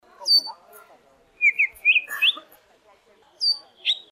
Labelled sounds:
Crested Drongo (Dicrurus forficatus)
- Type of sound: song
- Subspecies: forficatus
- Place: Andasibe, Perinet, Toamasina, Madagascar
- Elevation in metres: 950
- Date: 2013-11-16 09:30